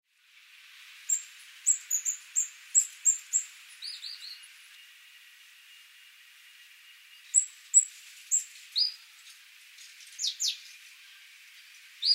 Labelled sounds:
Great Tit (Parus major)
- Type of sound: call
- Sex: male
- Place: Zuidoost Singelsgracht e.o., Den Haag, ZH, Netherlands
- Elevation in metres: 0
- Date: 2012-11-27 08:20